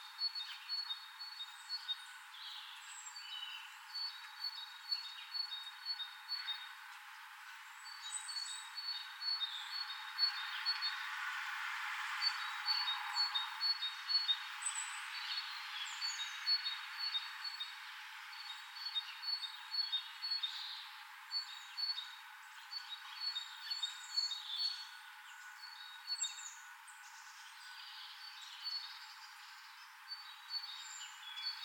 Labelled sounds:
Great Tit (Parus major)
- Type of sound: call